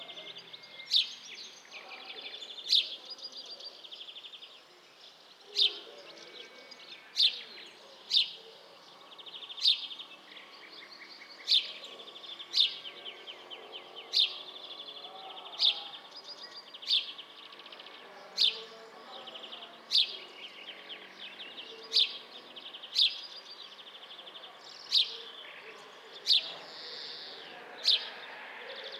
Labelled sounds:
House Sparrow (Passer domesticus)
- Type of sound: song
- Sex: male
- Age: adult
- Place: Lesvos, Skala Kallonis and environment, Greece
- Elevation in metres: 0
- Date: 2023-05-04 19:28
- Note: Close to Hotel Pasiphae